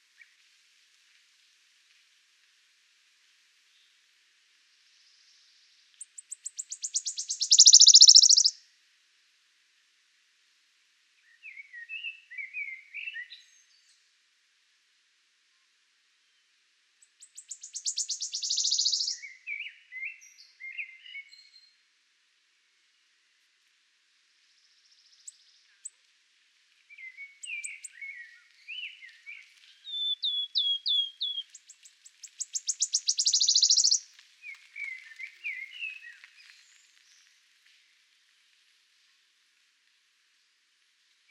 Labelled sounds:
Wood Warbler (Phylloscopus sibilatrix)
- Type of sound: song